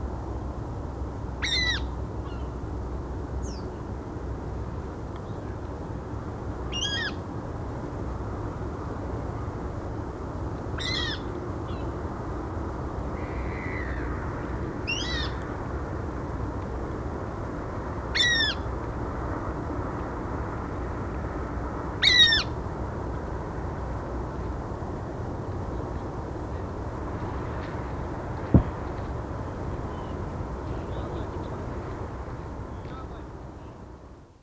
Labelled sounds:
Water Rail (Rallus aquaticus)
- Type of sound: call
- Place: Fairburn Ings, North Yorkshire, England, United Kingdom
- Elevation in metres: 10
- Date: 1995-12-24